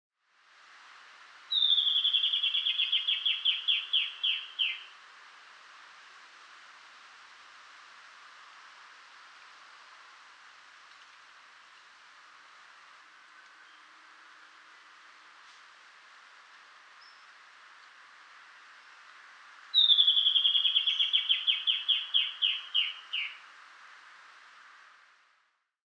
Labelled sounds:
White-bellied Antbird (Myrmeciza longipes)
- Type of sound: song
- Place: Metropolitan Park, Panama city, Panama
- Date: 2015-03-08 08:00